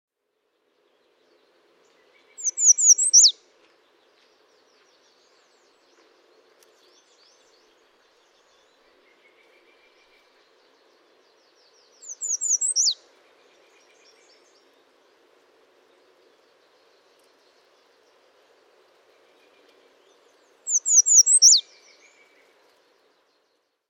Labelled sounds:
American Redstart (Setophaga ruticilla)
- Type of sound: song
- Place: Northern Bruce Peninsula, Ontario, Canada
- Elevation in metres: 190
- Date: 2010-05-18